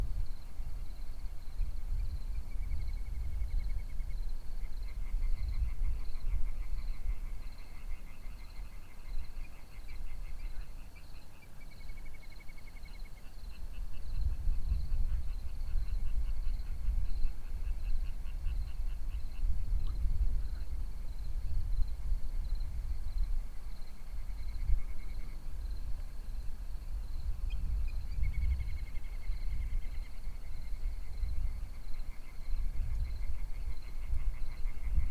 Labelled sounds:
Little Grebe (Tachybaptus ruficollis)
- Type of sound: call
- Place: Saint-Quentin-en-Tourmont, Somme, Hauts-de-France, France
- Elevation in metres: 10
- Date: 2021-06-06 00:29
- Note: No idea of the function of this call